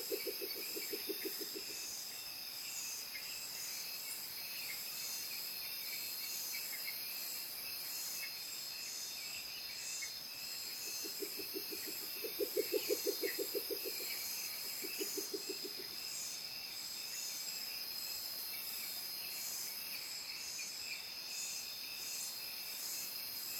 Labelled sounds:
Spectacled Owl (Pulsatrix perspicillata)